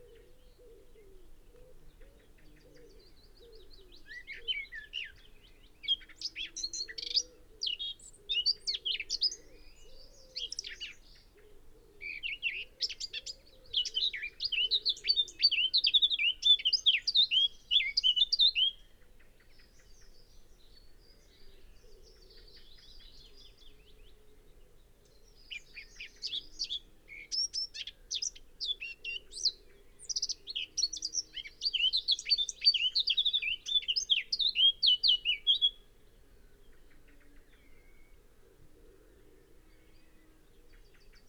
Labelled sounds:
Eurasian Blackcap (Sylvia atricapilla)
- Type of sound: song